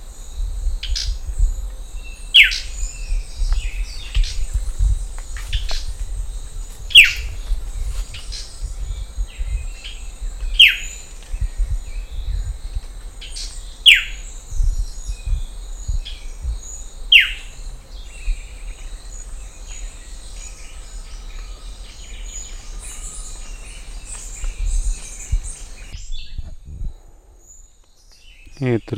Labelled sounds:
Riverside Wren (Cantorchilus semibadius)
- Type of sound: song